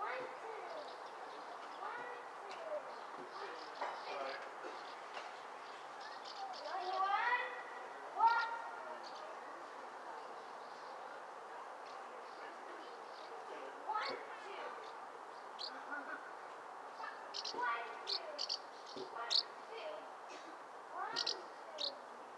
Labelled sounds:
Common House Martin (Delichon urbicum)
- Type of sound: flight call